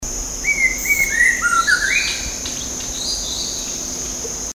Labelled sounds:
White-crowned Shama (Copsychus stricklandii)
- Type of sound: call, song
- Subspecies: stricklandii
- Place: Borneo Rainforest Lodge, Danum Valley, Sabah, Borneo, Malaysia
- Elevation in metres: 300
- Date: 2009-08-09
- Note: Two birds singing near the lodge on the main jeep track